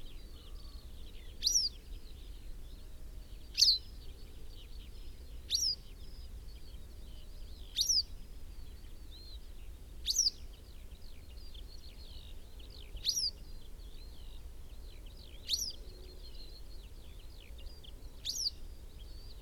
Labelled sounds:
Western Yellow Wagtail (Motacilla flava)